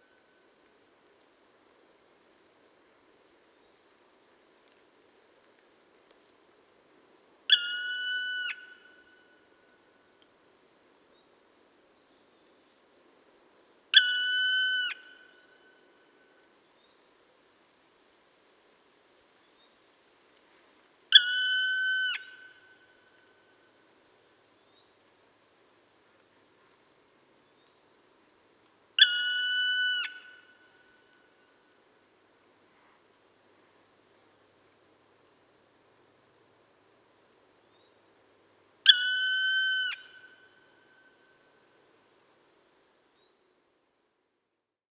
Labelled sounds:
Black Woodpecker (Dryocopus martius)
- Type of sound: call